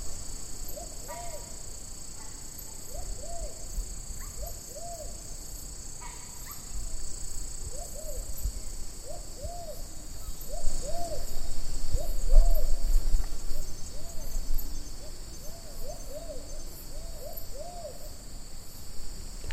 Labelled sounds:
Great Cuckoo-Dove (Reinwardtoena reinwardti)
- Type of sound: song